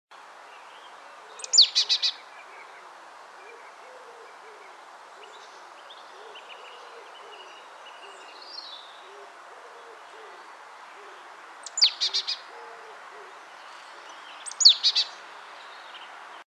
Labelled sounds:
Marsh Tit (Poecile palustris)
- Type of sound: call
- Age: adult
- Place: D, NW, LEV, Opladen. Imbacher Weg, Garten und Gartenbrachen, Germany
- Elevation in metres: 80
- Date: 2020-03-13 17:46